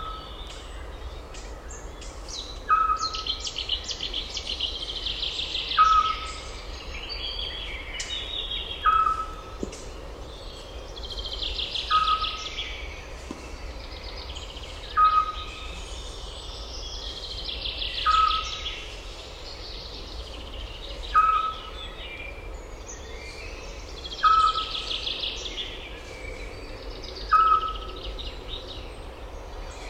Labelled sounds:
Eurasian Scops Owl (Otus scops)
- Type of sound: song